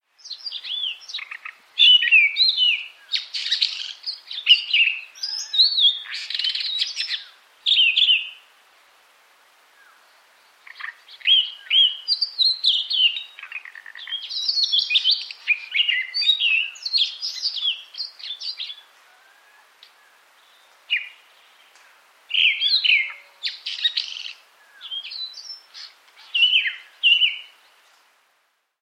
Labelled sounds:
Mocking Cliff Chat (Thamnolaea cinnamomeiventris)
- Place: Assegaai Trails, Grahamstown, Western District, Eastern Cape, South Africa
- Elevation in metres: 260
- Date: 2021-06-09 10:50